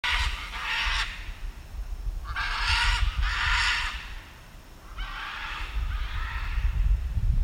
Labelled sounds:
Blue-and-yellow Macaw (Ara ararauna)
- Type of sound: call, flight call
- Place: Centro de Investigación y Conservación de Río Los Amigos (CICRA), Peru
- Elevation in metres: 260
- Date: 2018-06-02 15:00